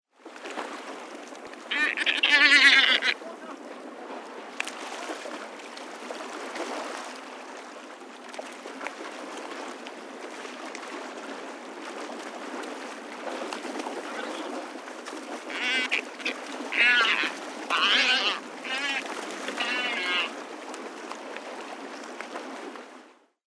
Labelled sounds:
Shy Albatross (Thalassarche cauta)
- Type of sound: call
- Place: Stewart Island, Southland, New Zealand
- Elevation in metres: 0
- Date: 2016-11-11 11:30
- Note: Calls from several individuals as they squabbled for chum off back of boat